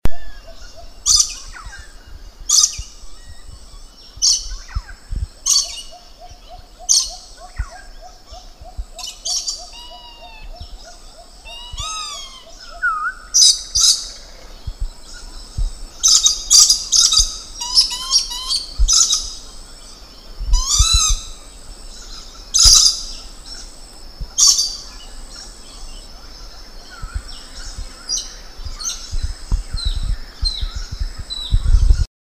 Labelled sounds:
Amboyna Cuckoo-Dove (Macropygia amboinensis)
- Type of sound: song
- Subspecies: amboinensis
- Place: Wamlana Village logging road, Buru, Moluccas, Indonesia
- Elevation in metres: 1200